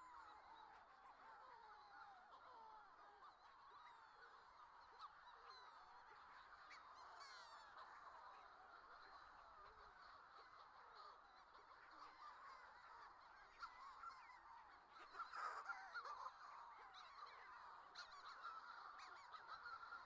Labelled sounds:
Manx Shearwater (Puffinus puffinus)